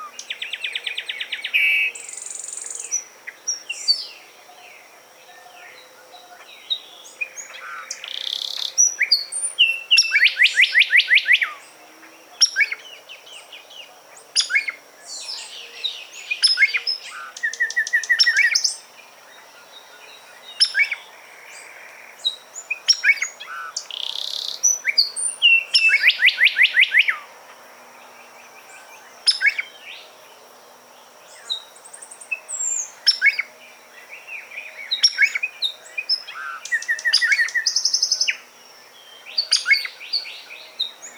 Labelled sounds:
Banded Wren (Thryophilus pleurostictus)
- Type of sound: song